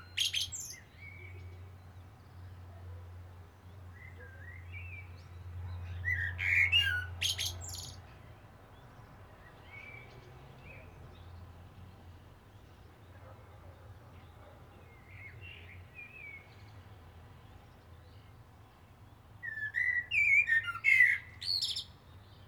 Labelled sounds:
Common Blackbird (Turdus merula)
- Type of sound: song